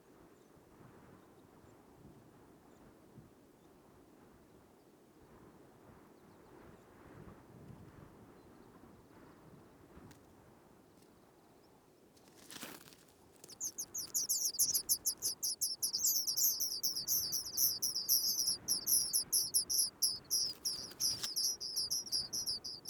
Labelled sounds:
Northern Wheatear (Oenanthe oenanthe)
- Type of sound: begging call
- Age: nestling
- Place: Islay (near Kilchoman), Argyll and Bute Council, Scotland, United Kingdom
- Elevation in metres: 20
- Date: 2018-05-22 13:00
- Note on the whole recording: feeding visits, young approx 1w old; very close, mic in nest